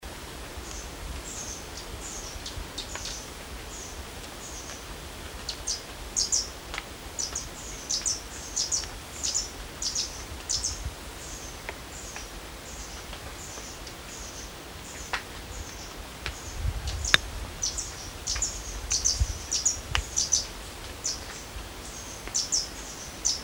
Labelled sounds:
Sparkling Violetear (Colibri coruscans)
- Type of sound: song
- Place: Zamora-Chinchipe: above 'Cabañas Yankuam' 2 km S Las Orchideas, Nangaritza Valley, Ecuador
- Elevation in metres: 1520
- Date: 2008-02-12 07:31